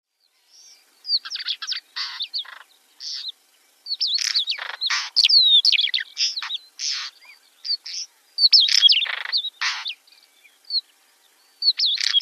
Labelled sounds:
Northern Wheatear (Oenanthe oenanthe)
- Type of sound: song
- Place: Coastal meadows near Põgari-Sassi, Estonia
- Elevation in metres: 0
- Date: 2018-05-23 06:53